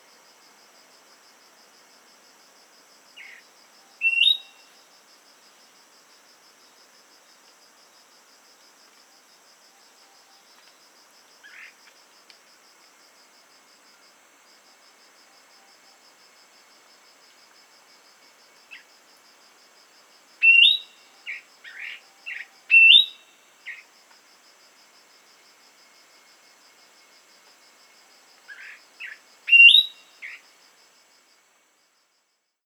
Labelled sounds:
Ferruginous Babbler (Pellorneum bicolor)